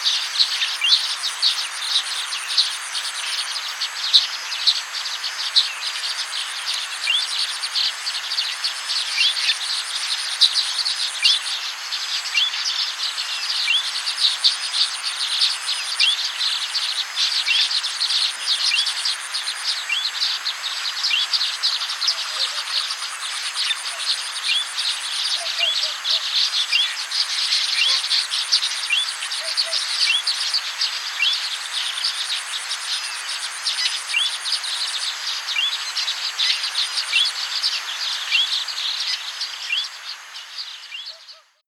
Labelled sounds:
Baya Weaver (Ploceus philippinus)
- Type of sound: call